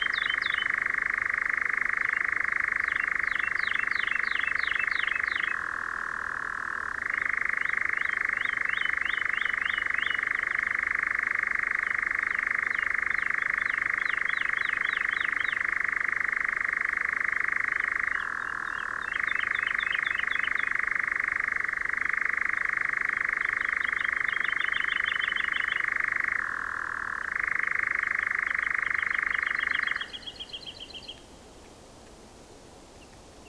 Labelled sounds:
European Nightjar (Caprimulgus europaeus)
- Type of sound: song